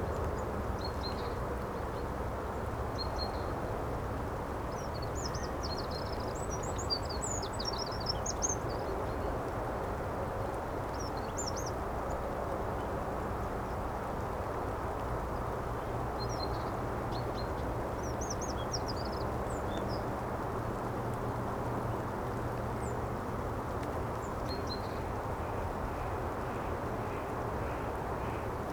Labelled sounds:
Eurasian Wren (Troglodytes troglodytes)
- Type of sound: song